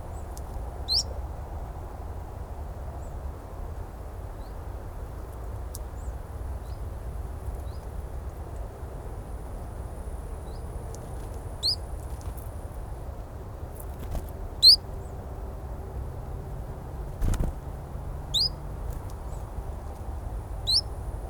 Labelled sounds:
Common Chiffchaff (Phylloscopus collybita)
- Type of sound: call